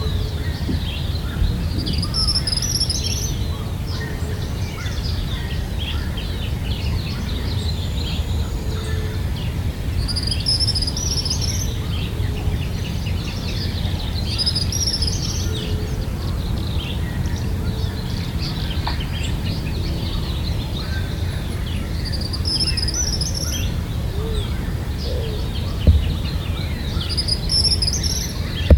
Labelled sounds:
Tropical Kingbird (Tyrannus melancholicus)
- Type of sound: song